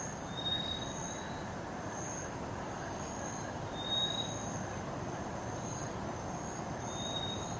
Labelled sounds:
Tawny-crowned Greenlet (Tunchiornis ochraceiceps)
- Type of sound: call
- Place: Omega Lodge, El Naranjo, La Ceiba, Honduras
- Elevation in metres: 220
- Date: 2017-04-02 07:00